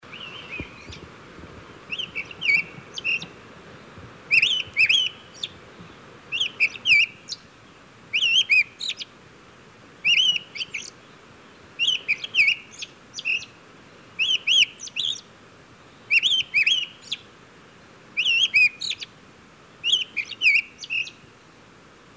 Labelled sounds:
Chiguanco Thrush (Turdus chiguanco)
- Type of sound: song
- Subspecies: chiguanco
- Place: AM Ecuador Loja: Río León at Cuenca-Loja road
- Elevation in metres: 1800
- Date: 1991-02-14